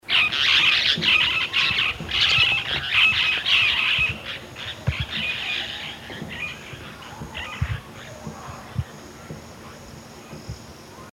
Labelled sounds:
Scarlet-shouldered Parrotlet (Touit huetii)
- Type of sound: flight call, flight calls
- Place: Loreto: near Jeberos, 50 km S mouth of Río Pastaza, Peru
- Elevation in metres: 385
- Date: 2002-06-21 15:00